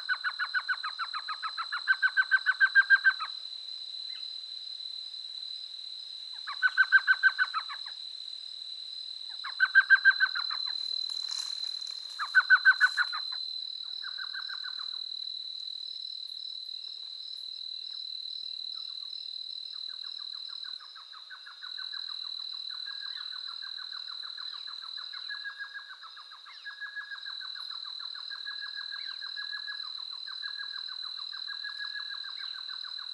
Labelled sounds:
Elf Owl (Micrathene whitneyi)